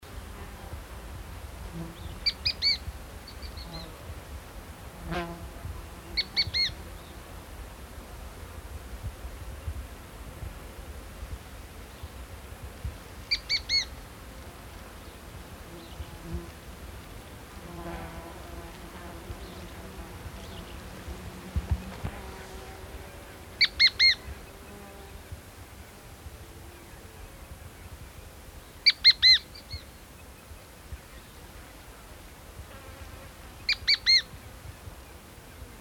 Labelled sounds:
Rusty-headed Spinetail (Synallaxis fuscorufa)
- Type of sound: song
- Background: Mecocerculus leucophrys (song), Amazona mercenaria (call), Elaenia frantzii (call)
- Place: Magdalena: San Lorenzo ridge, Sierra Nevada de Santa Marta, Colombia
- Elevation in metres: 2600
- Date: 2007-02-03 08:30
- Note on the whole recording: Edge of humid forest. Krabbe (2008) cut 1. Tape reference: A 282-296, 299-302